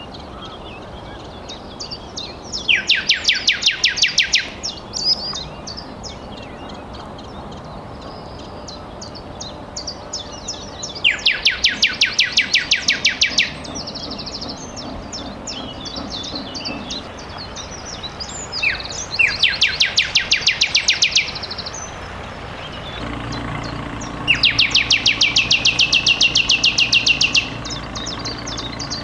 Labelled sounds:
Common Nightingale (Luscinia megarhynchos)
- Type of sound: song
- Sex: male
- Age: adult
- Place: Hardinxveld-Giessendam, Hardinxveld-Giessendam, Zuid-Holland, Netherlands
- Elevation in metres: 0
- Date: 2014-05-16 06:00